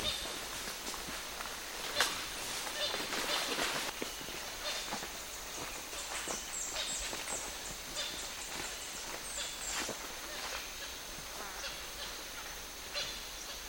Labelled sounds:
Mindanao Hornbill (Penelopides affinis)
- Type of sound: call
- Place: PICOP, Bislig, Mindanao, Philippines
- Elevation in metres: 160
- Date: 2015-01-24 10:30